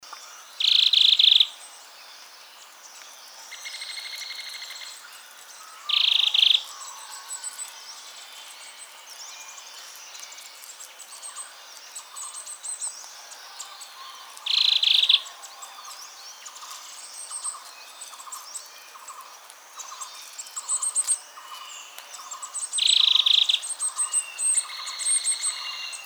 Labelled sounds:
Chestnut-vented Nuthatch (Sitta nagaensis)
- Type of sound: call
- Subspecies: grisiventris
- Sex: male
- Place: east of Ho Tuyen Lam Lake, Dalat Plateau, Lam Ha District, Lâm Đồng, Vietnam
- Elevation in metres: 1500
- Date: 2014-03-09 07:16
- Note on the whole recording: Same bird as XC201064